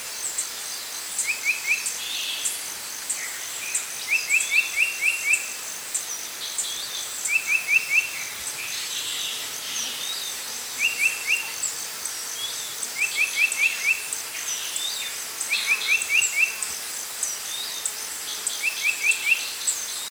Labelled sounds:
Piratic Flycatcher (Legatus leucophaius)